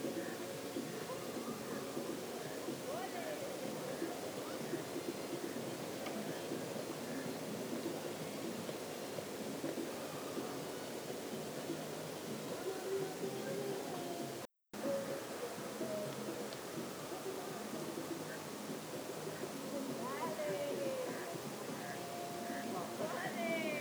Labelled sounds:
Mallard (Anas platyrhynchos)
- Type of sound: nocturnal flight call